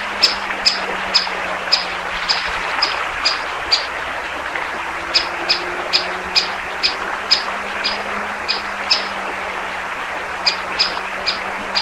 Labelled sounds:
Great Spotted Woodpecker (Dendrocopos major)
- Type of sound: call